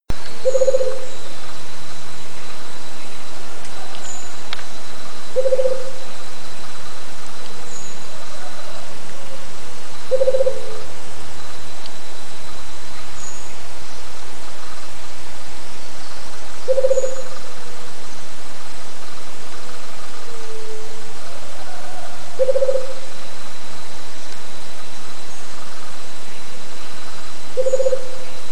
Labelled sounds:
Rufous-capped Motmot (Baryphthengus ruficapillus)
- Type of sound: song
- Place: Barra do Monte Alegre, Chapecó, Santa Catarina, Brazil
- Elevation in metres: 400
- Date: 2011-05-25 09:15